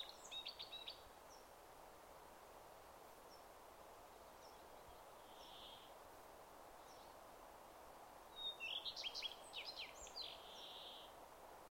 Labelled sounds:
Common Redstart (Phoenicurus phoenicurus)
- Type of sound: song